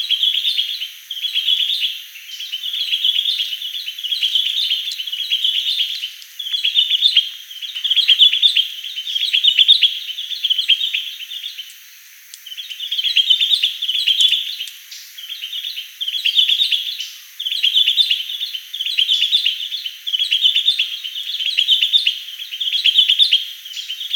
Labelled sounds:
Dapple-throat (Arcanator orostruthus)
- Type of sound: call